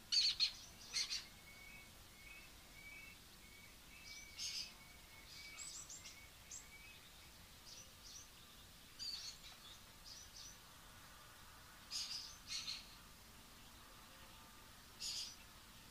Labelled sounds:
Lesser Kestrel (Falco naumanni)